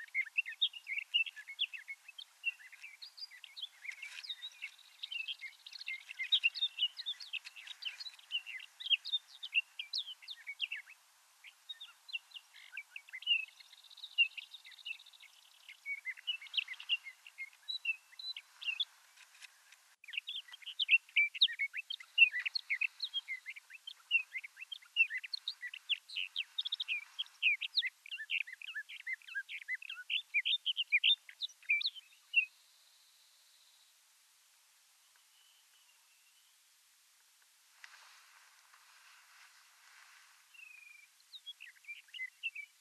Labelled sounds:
Sage Thrasher (Oreoscoptes montanus)
- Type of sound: song